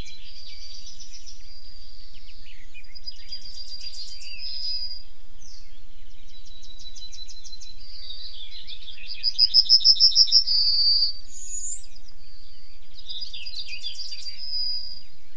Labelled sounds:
Yellowhammer (Emberiza citrinella)
- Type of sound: song